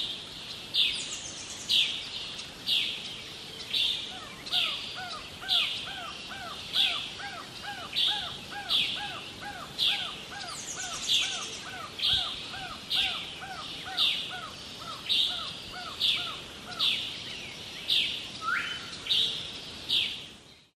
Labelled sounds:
Pale-browed Tinamou (Crypturellus transfasciatus)
- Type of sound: song